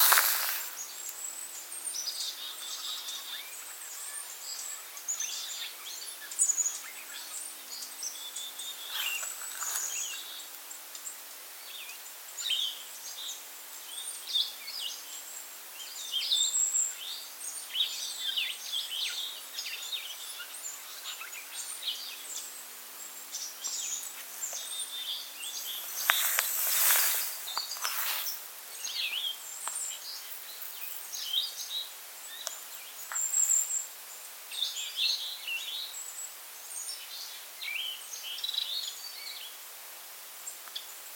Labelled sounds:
Blue-headed Vireo (Vireo solitarius)
- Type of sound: call, song
- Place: Forneys Creek (near Bryson City), Swain County, North Carolina, United States
- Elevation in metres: 1800
- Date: 2015-09-19 08:00
- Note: In the background, running from ~2.0 sec through 6.0 sec. mark is a "wucka wucka, weeooo, wucka" sound. This is Blue-headed Vireo, similar to XC30946. At around 38 sec, mark begins a 6-note rattle: Winter Wren. Golden-crowned Kinglet at 32 sec. The birds I saw were Blue-headed Vireo, Dark-eyed Junco, Black-capped Chickadee. Thanks